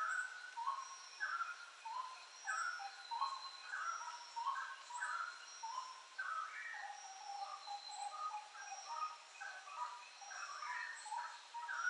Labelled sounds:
Grey-cowled Wood Rail (Aramides cajaneus)
- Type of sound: song